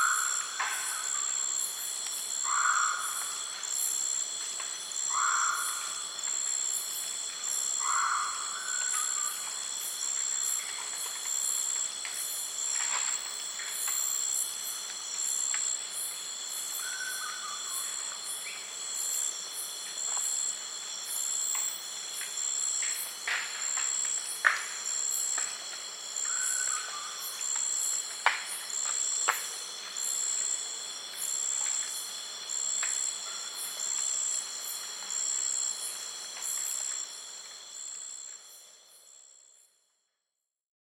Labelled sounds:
Blyth's Frogmouth (Batrachostomus affinis)